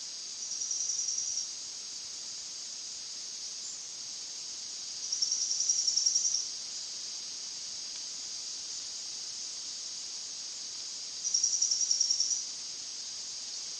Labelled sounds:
Temminck's Seedeater (Sporophila falcirostris)
- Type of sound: song